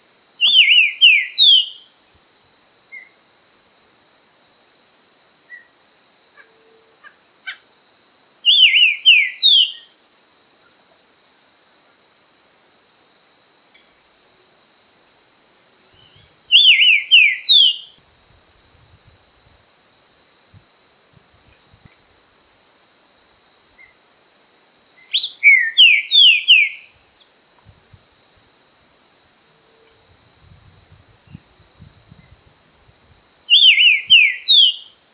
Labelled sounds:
Green-winged Saltator (Saltator similis)
- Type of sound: song
- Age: adult
- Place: Santa Rita do Novo Destino, Goiás, Chácara Jayrson, Brazil
- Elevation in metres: 500
- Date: 2020-06-21 8:37